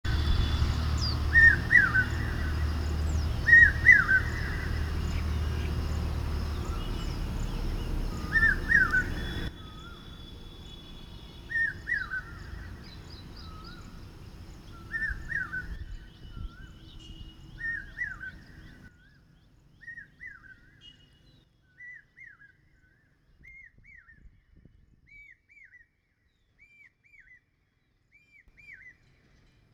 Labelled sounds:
Common Hawk-Cuckoo (Hierococcyx varius)
- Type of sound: call, song
- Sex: male
- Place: Bhusawal Thermal power station, India
- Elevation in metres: 220
- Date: 2017-07-20